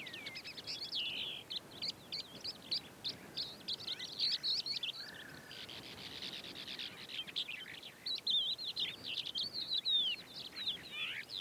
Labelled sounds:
Calandra Lark (Melanocorypha calandra)